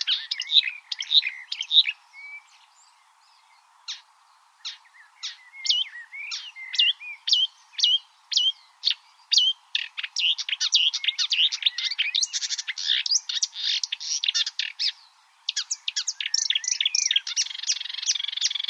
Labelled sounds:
Marsh Warbler (Acrocephalus palustris)
- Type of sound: song